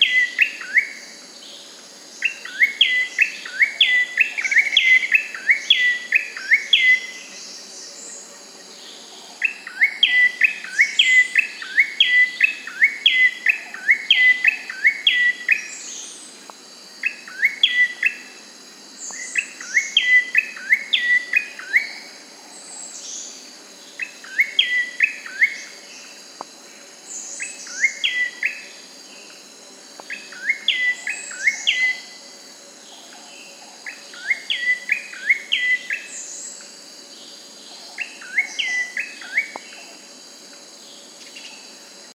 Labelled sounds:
Rufous-tailed Tailorbird (Orthotomus sericeus)
- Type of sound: song